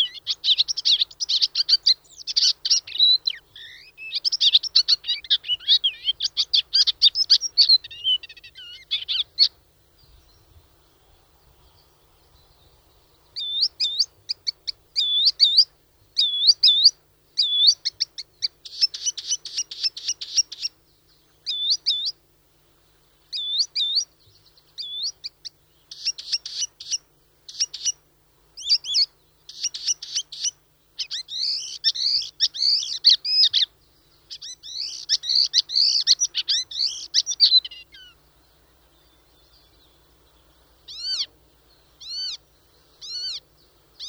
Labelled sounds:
Icterine Warbler (Hippolais icterina)
- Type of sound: song